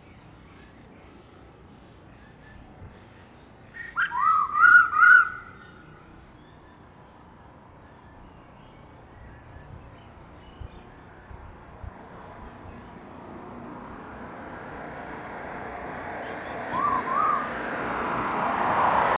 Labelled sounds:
Pacific Koel (Eudynamys orientalis)